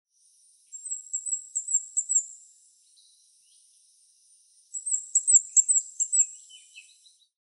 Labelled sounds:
Fire-breasted Flowerpecker (Dicaeum ignipectus)
- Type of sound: song
- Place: Telecom loop. Fraser's Hill (Bukit Fraser), Pahang, Malaysia
- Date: 2014-05-25 08:30